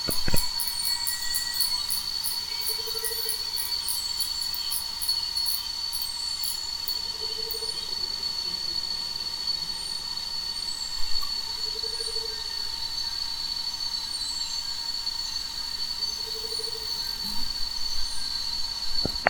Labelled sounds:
Negros Bleeding-heart (Gallicolumba keayi)
- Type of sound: call
- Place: Sibaliw Research Station Panay, Philippines
- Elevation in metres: 800
- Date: 2018-04-25 07:00